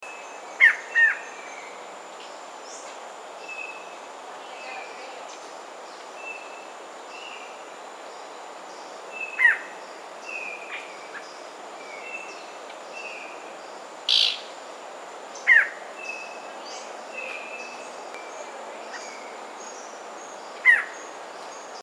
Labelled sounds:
Black-hooded Antshrike (Thamnophilus bridgesi)
- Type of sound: call
- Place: Carara NP Loop trail, Costa Rica
- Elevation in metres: 90
- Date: 2016-11-20 12:35